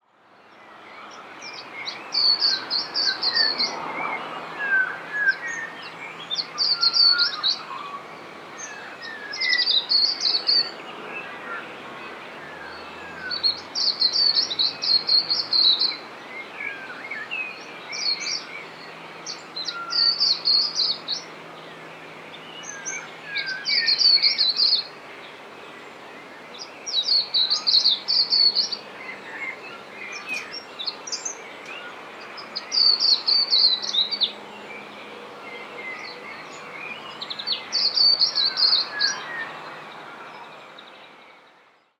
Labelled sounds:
Silvereye (Zosterops lateralis)
- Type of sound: call, dawn song, song
- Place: Littlehampton, District Council of Mount Barker, South Australia, Australia
- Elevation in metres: 360
- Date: 2021-10-06 06:24